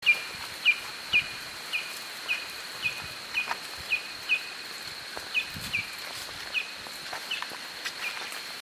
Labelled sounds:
Campo Flicker (Colaptes campestris)
- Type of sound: song
- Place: Juiz de Fora, Minas Gerais, Brazil
- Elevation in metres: 700
- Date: 2011-09-18 14:30